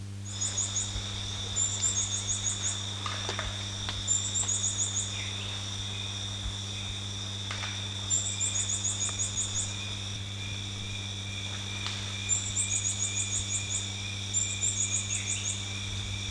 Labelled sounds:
White-chinned Sapphire (Chlorestes cyanus)
- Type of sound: call
- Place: Cocha Cashu Biological Station, Manu National Park, Peru
- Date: 2001-09-22
- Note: long series of call notes. Habitat: Evergreen lowland forest, Flood plain forest. Ref: CC10B395